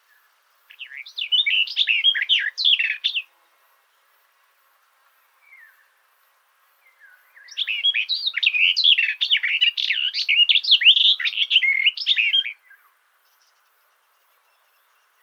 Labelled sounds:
Barred Warbler (Curruca nisoria)
- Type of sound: song